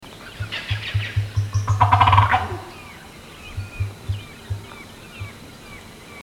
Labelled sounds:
Ocellated Turkey (Meleagris ocellata)
- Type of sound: song
- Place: Calakmul, Campeche, Mexico
- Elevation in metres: 270
- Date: 2006-05-05 7:00